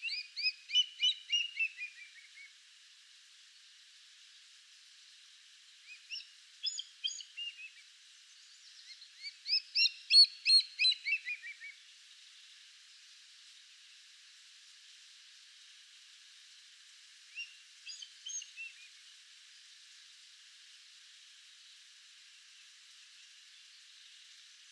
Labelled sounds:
Common Black Hawk (Buteogallus anthracinus)
- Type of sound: call